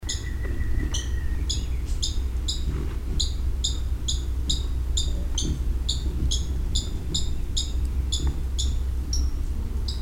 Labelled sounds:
Mottle-cheeked Tyrannulet (Phylloscartes ventralis)
- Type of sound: call
- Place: Estrada da Graciosa, Paraná state, Brazil
- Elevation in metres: 850
- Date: 2002-07-03 10:06